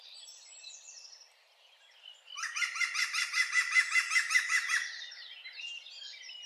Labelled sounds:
European Green Woodpecker (Picus viridis)
- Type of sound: song
- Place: Dahme-Spreewald (near Heidesee), Brandenburg, Germany
- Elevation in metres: 40
- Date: 2020-04-30 05:30